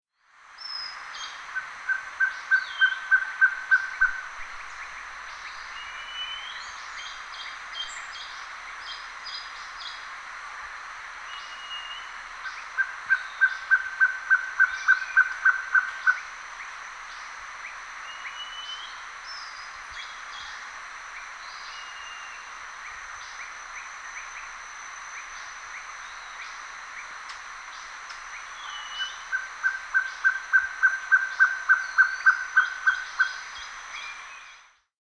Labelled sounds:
Gartered Trogon (Trogon caligatus)
- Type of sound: song
- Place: RNA El Paujil, Santander, Colombia
- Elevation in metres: 310
- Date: 2011-02-03 09:00